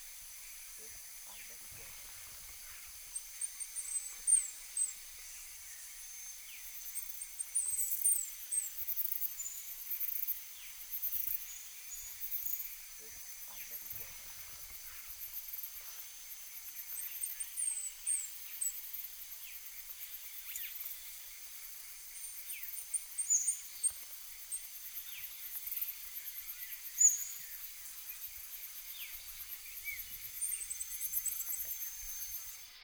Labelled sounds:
Grauer's Broadbill (Pseudocalyptomena graueri)